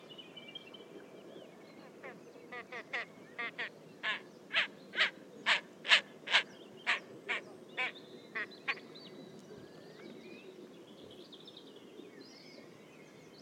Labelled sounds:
Great Crested Grebe (Podiceps cristatus)
- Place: Portlick, Ireland
- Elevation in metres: 40
- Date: 2021-05-22 13:00